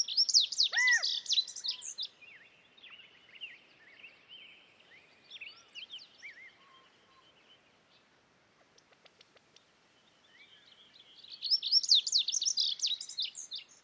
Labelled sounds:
Lazuli Bunting (Passerina amoena)
- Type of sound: song